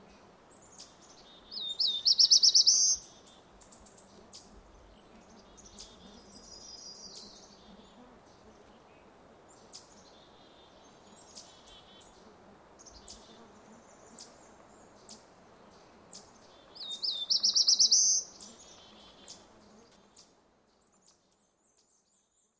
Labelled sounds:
Black-throated Blue Warbler (Setophaga caerulescens)
- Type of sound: song
- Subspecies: caerulescens
- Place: Near Tyringham, Berkshire County, Massachusetts, United States
- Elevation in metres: 550
- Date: 2018-05-04 14:00
- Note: Within a little mixed species flock, including other warblers such as Myrtle Warbler, and also a yellow-bellied Sapsucker